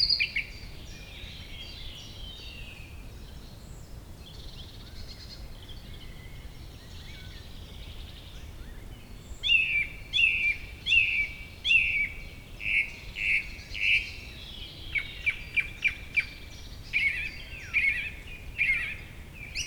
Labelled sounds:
Song Thrush (Turdus philomelos)
- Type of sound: song